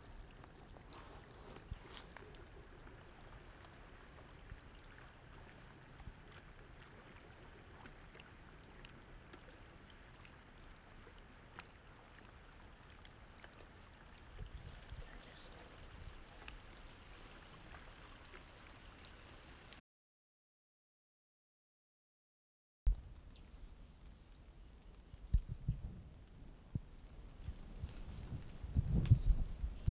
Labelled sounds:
Taiwan Cupwing (Pnoepyga formosana)
- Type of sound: song